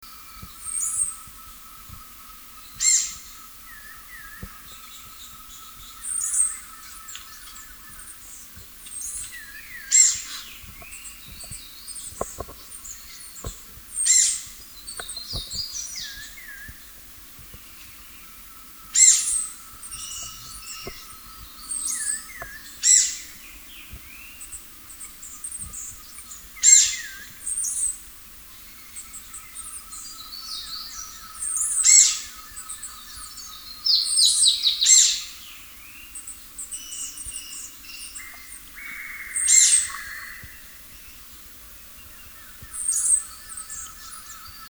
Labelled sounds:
Sooty Grassquit (Asemospiza fuliginosa)
- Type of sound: song
- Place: Monte Alegre, Telêmaco Borba, Paraná, Brazil
- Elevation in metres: 850
- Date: 2016-08-14 07:00
- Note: FCF2003 - Fonoteca Casa da Floresta